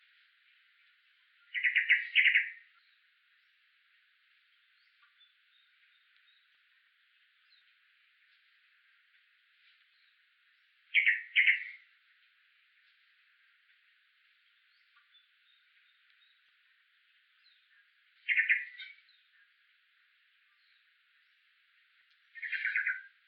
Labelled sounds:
Yellow-vented Bulbul (Pycnonotus goiavier)
- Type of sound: call
- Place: Muang Pattaya, Amphoe Bang Lamung, Chang Wat Chon Buri, Thailand
- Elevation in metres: 20
- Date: 2017-02-01 10:30